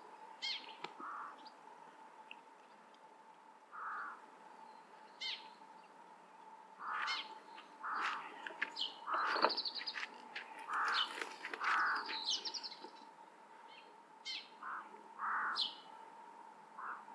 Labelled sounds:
Black Redstart (Phoenicurus ochruros)
- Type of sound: song